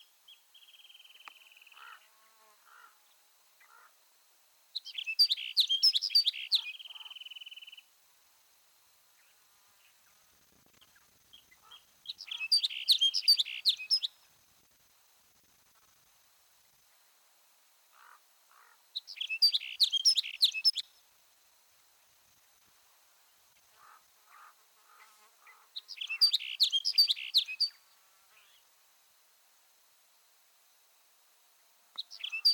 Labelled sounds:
Bell's Sparrow (Artemisiospiza belli)
- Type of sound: song